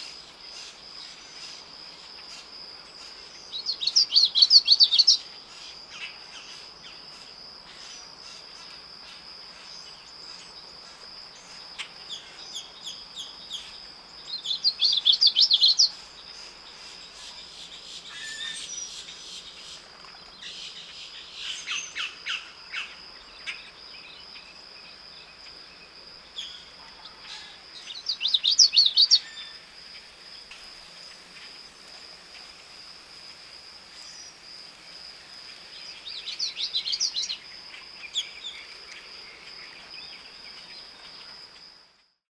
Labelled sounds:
Common Yellowthroat (Geothlypis trichas)
- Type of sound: song